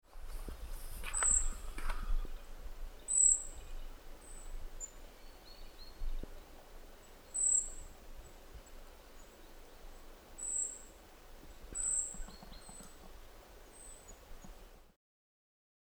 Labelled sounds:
Eurasian Treecreeper (Certhia familiaris)
- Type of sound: call
- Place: Gmina Iłowo-Osada (near Iłowo-Osada), Działdowo County, Warmian-Masurian Voivodeship, Poland
- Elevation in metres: 160
- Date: 2016-12-16 09:00